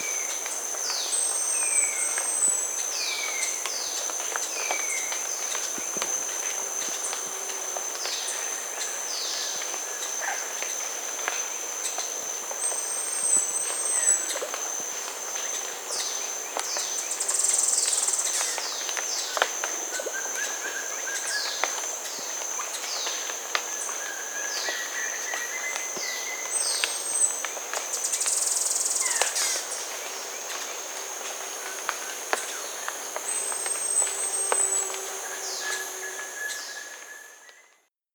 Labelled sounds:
Masked Tanager (Stilpnia nigrocincta)
- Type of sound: song
- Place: Reserva Natural La Isla Escondida, Orito, Putumayo, Colombia
- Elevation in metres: 850
- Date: 2020-12-18 08:30